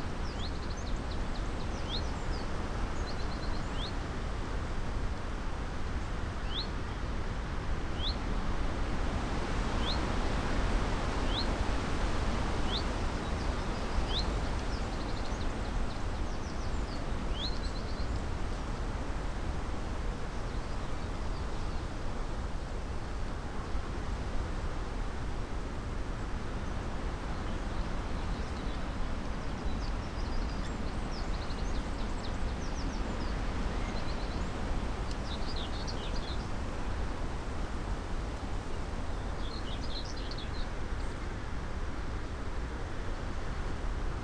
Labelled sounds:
Common Chiffchaff (Phylloscopus collybita)